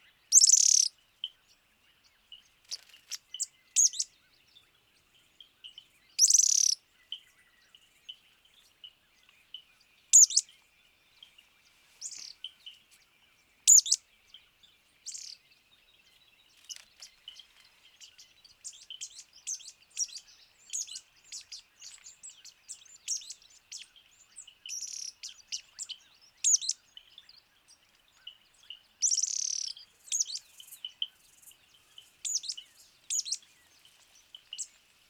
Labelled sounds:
Agile Tit-Tyrant (Uromyias agilis)
- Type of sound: song